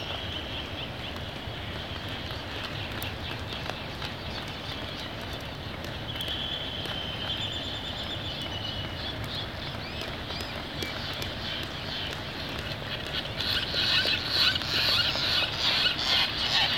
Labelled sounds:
Laysan Albatross (Phoebastria immutabilis)